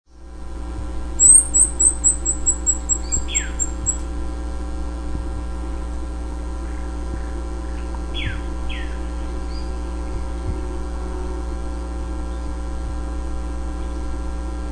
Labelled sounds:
Band-tailed Fruiteater (Pipreola intermedia)
- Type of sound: song?
- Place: Porompata area, Puno, Peru
- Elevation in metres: 1690
- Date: 2011-05-28 11:00
- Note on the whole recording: Female after playback. 3 m. off ground in montane forest. Cf. Slate-throated Redstart at 37 s. & 47 s